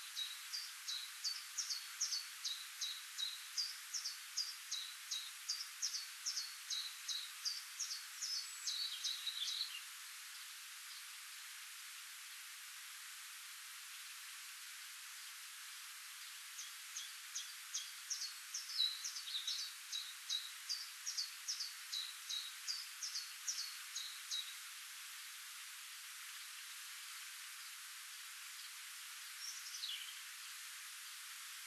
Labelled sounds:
Common Chiffchaff (Phylloscopus collybita)
- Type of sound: song